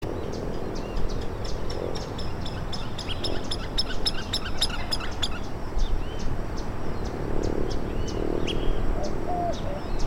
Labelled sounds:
Groove-billed Ani (Crotophaga sulcirostris)
- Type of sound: flight call
- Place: Sámara, Provincia de Guanacaste, Costa Rica
- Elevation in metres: 10
- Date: 2017-01-18 08:00